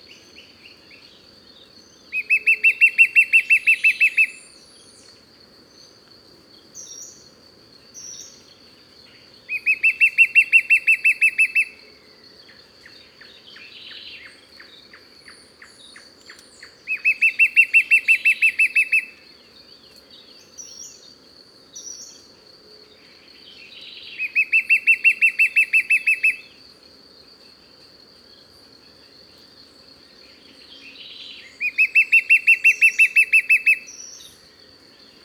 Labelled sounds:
East Amazonian Fire-eye (Pyriglena leuconota)
- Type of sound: song